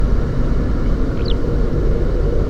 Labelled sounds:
Eurasian Skylark (Alauda arvensis)
- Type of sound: nocturnal flight call
- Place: Bremerhaven, Bremen, Germany
- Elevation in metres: 10
- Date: 2023-10-26 00:30